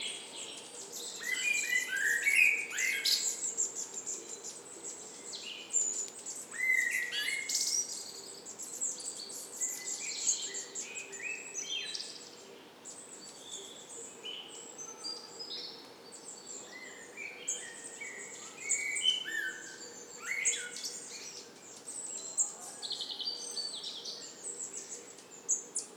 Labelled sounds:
Common Blackbird (Turdus merula)
- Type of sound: song